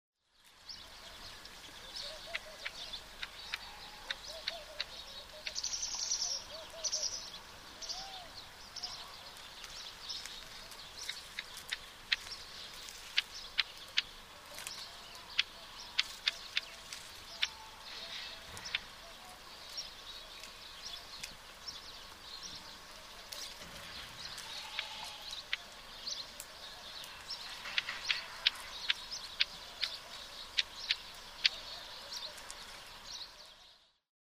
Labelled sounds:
Bluethroat (Luscinia svecica)
- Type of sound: call
- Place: Oman, Mudayy
- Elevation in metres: 550
- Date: 2023-01-24 08:30